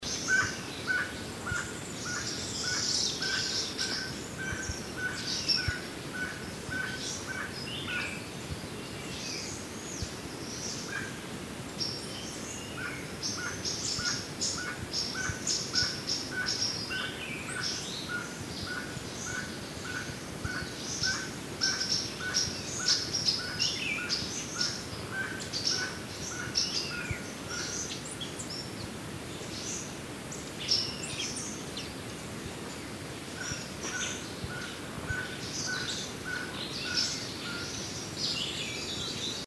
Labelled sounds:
Crimson-rumped Toucanet (Aulacorhynchus haematopygus)
- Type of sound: song
- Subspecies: sexnotatus
- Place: El Oro: Reserva Buenaventura 9 km WNW Piñas, Ecuador
- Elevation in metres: 900
- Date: 1990-09-26